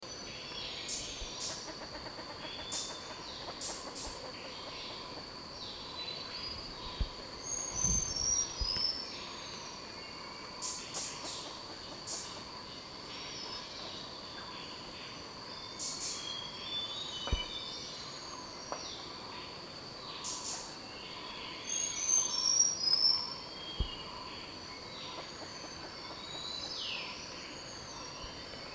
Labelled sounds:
Mountain Peacock-Pheasant (Polyplectron inopinatum)
- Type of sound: call
- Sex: female, male
- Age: adult
- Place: Bishop Trail (Fraser's Hill), Pahang, Malaysia
- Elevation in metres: 1300
- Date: 2019-09-01 07:45
- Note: Pair walking slowly along the track towards me making soft clucking calls